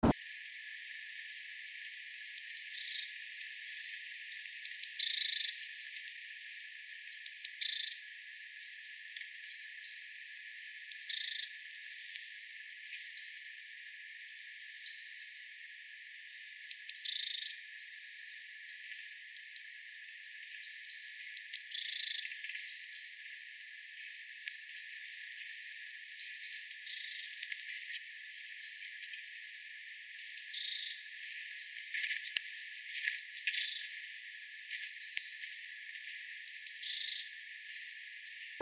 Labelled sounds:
Great Tit (Parus major)
- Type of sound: imitation, song
- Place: Cheboksary, gorod Cheboksary, Chuvash Republic, Russian Federation
- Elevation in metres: 140
- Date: 2014-03-10 10:00